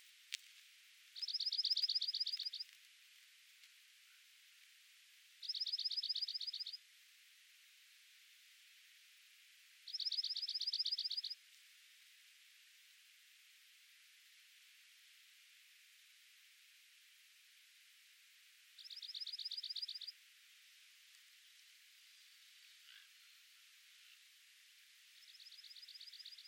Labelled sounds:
Dark-eyed Junco (Junco hyemalis)
- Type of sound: song